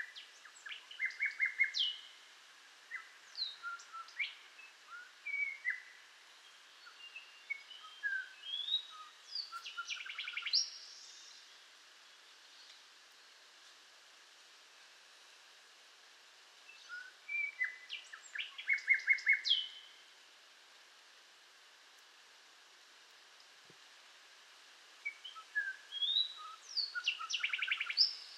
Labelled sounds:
Sinaloa Wren (Thryophilus sinaloa)
- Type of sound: song